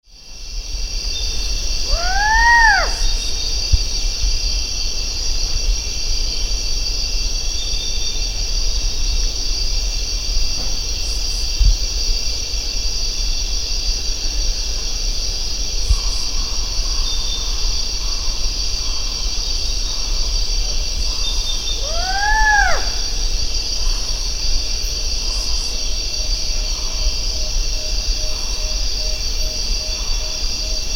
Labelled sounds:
Black-banded Owl (Strix huhula)
- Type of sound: call?
- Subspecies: huhula
- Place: Amazonia Lodge, Madre de Dios, Peru
- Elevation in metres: 550
- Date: 2009-09-13 20:00